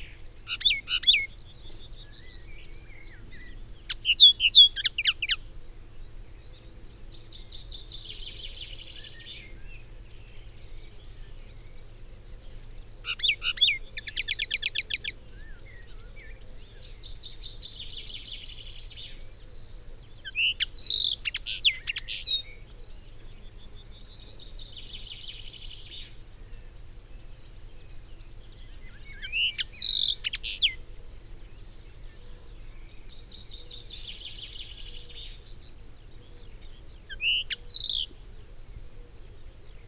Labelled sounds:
Common Linnet (Linaria cannabina)
- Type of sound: song